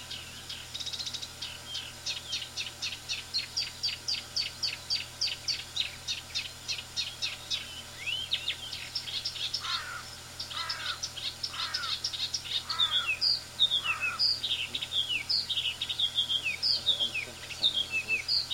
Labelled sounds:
Blyth's Reed Warbler (Acrocephalus dumetorum)
- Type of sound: song